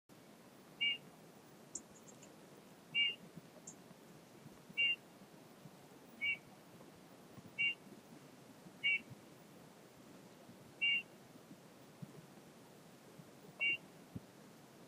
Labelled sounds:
Eurasian Bullfinch (Pyrrhula pyrrhula)
- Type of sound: call
- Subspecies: pyrrhula
- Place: Oder-Spree (near Spreenhagen), Brandenburg, Germany
- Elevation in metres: 40
- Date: 2015-10-18 07:15